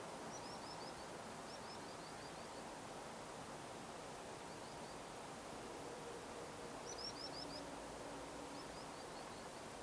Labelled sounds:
Common Sandpiper (Actitis hypoleucos)
- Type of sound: nocturnal flight call
- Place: Lokeren, Oost-Vlaanderen, Vlaanderen, Belgium
- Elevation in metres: 10
- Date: 2020-05-13 01:42